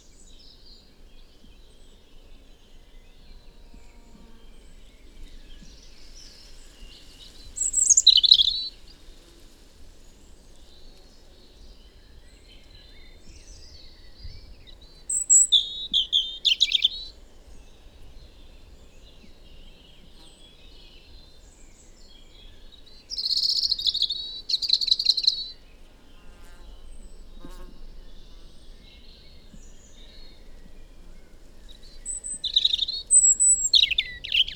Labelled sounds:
European Robin (Erithacus rubecula)
- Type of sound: song